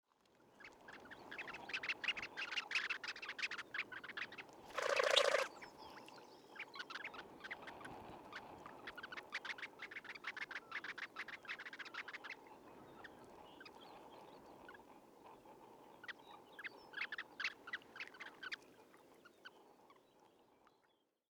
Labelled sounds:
Red Phalarope (Phalaropus fulicarius)
- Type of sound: song
- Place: Barrow, North Slope Borough, Alaska, United States
- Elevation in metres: 0
- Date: 2017-06-11 04:03
- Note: One paire